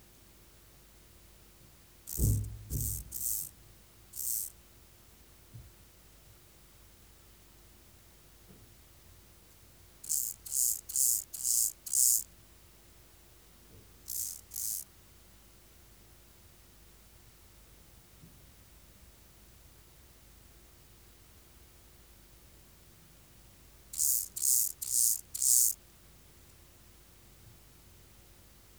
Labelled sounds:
Mottled Grasshopper (Myrmeleotettix maculatus)
- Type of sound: calling song